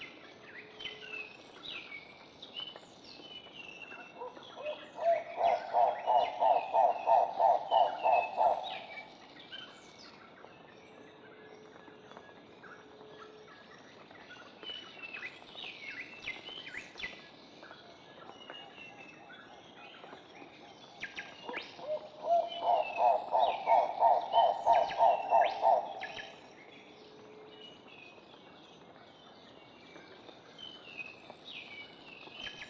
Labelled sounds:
Livingstone's Turaco (Tauraco livingstonii)
- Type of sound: song